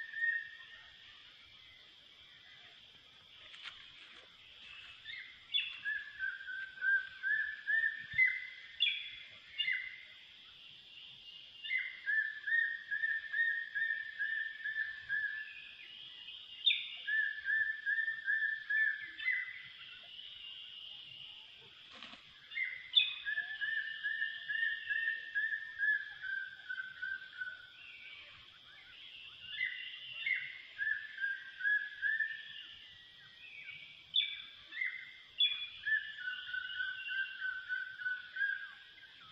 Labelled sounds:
Rüppell's Robin-Chat (Cossypha semirufa)